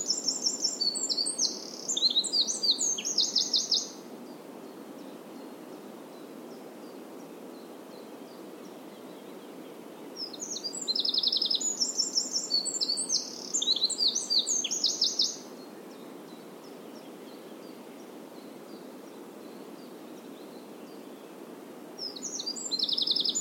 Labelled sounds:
Eurasian Wren (Troglodytes troglodytes)
- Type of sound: song